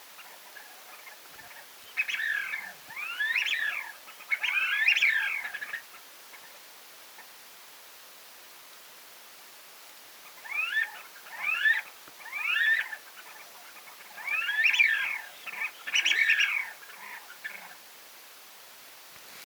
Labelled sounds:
Chiloe Wigeon (Mareca sibilatrix)
- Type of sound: song